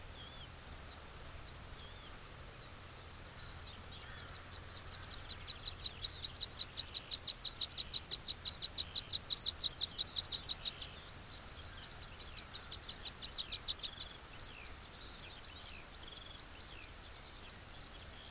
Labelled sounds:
European Rock Pipit (Anthus petrosus)
- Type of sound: song
- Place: Derrynafinnia, County Cork, Ireland
- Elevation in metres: 0
- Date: 2021-06-28 7:00